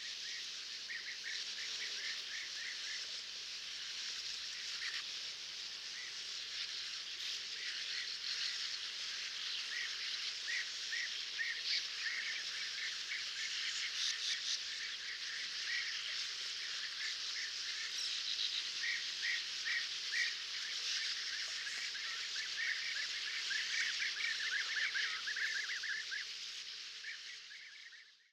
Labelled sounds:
Sand Martin (Riparia riparia)